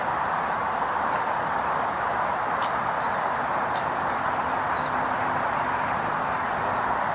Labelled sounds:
Cetti's Warbler (Cettia cetti)
- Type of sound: call
- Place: Heslington East Campus, York, England, United Kingdom
- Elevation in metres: 10
- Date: 2023-01-21 12:00